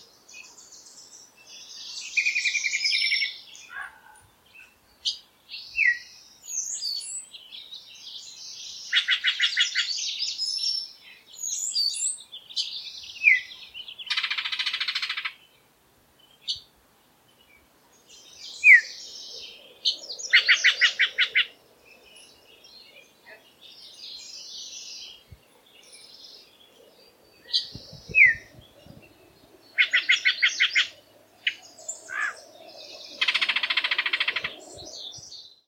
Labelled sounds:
Yellow-breasted Chat (Icteria virens)
- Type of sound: song